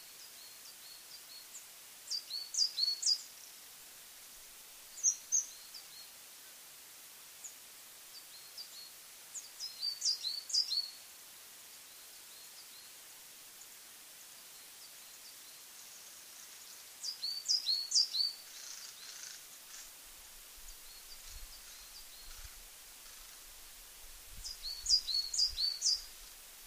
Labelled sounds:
Coal Tit (Periparus ater)